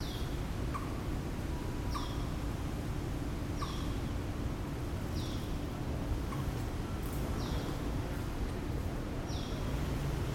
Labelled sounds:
Taiwan Barbet (Psilopogon nuchalis)
- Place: Zhongzheng District (near Taipei), Taipei City, Taiwan
- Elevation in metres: 0
- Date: 2022-06-30 10:50